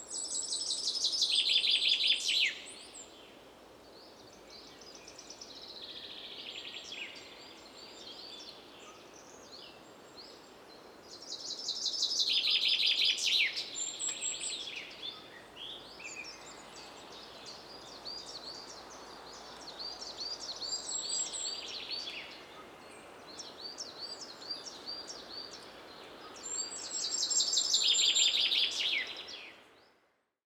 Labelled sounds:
Common Chaffinch (Fringilla coelebs)
- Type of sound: song